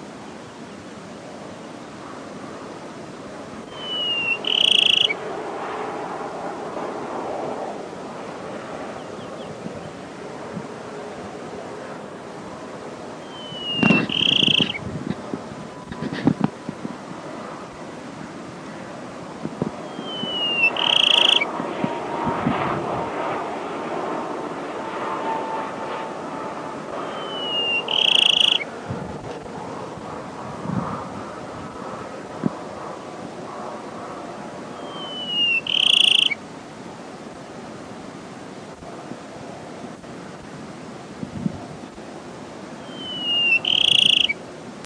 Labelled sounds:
African Rock Pipit (Anthus crenatus)
- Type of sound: song